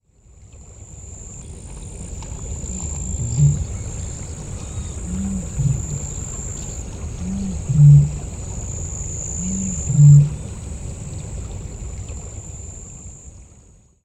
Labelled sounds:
Eurasian Bittern (Botaurus stellaris)
- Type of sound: song
- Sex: male
- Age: adult
- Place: Lignana, Provincia di Vercelli, Piemonte, Italy
- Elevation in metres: 140
- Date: 2021-07-04 12:06
- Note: The use of headphones is recommended to hear the low frequencies well